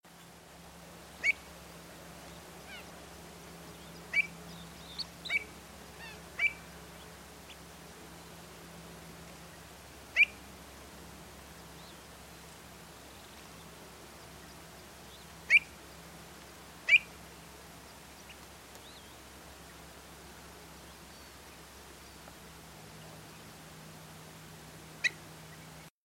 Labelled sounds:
Chestnut-banded Plover (Charadrius pallidus)
- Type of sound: call
- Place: Port Elizabeth, Port Elizabeth, Eastern Cape, South Africa
- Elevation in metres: 10
- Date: 2015-07-16 16:30
- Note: Two birds seen feeding on mud flats in winter. The calls are soft in the background between the louder calls of Pied Avocets